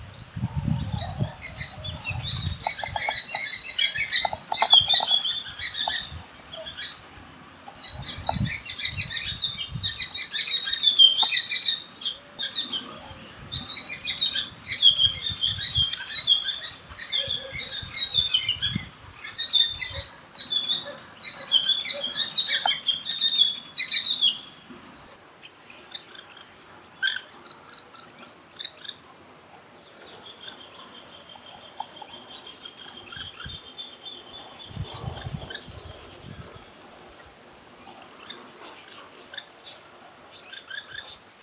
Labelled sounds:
White Woodpecker (Melanerpes candidus)
- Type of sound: call, song
- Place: Reserva do Setor Sítio de Recreio Caraíbas-Goiânia, Goiás, Brazil
- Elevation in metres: 750
- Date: 2020-04-20 15:29